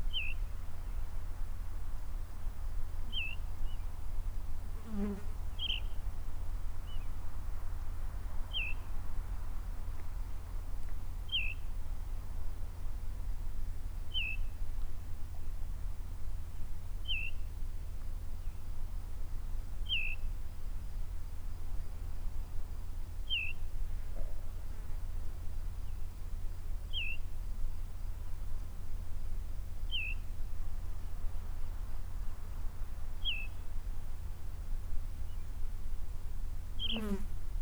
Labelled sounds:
Blackstart (Oenanthe melanura)